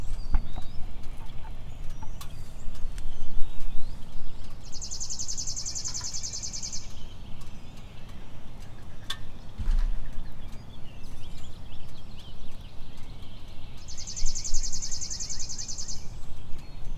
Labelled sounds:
Chipping Sparrow (Spizella passerina)
- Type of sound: song
- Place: 9 (near Shreveport), Caddo Parish, Louisiana, United States
- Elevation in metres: 60
- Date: 2015-04-06 07:42
- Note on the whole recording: Fol xc234537